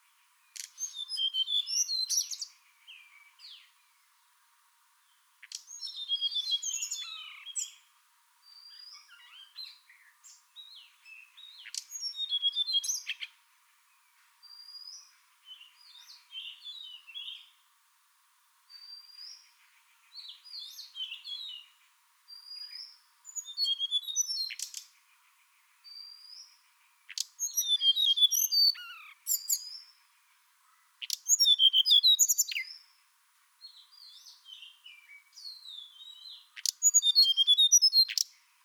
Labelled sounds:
Tickell's Blue Flycatcher (Cyornis tickelliae)